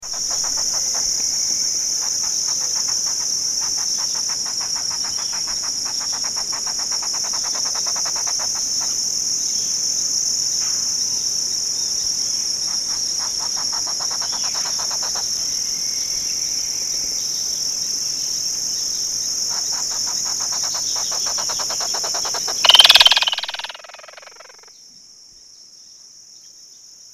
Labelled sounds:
Grey-breasted Crake (Laterallus exilis)
- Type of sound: call, song
- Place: AM Peru Manu Wildlife Center, Peru
- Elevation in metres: 250